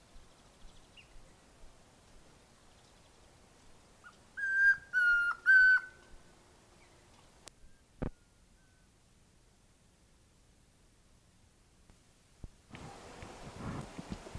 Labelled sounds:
Chestnut-crowned Antpitta (Grallaria ruficapilla)